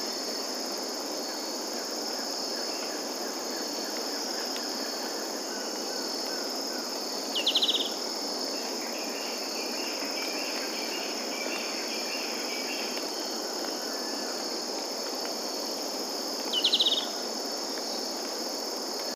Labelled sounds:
Slender-footed Tyrannulet (Zimmerius gracilipes)
- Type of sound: song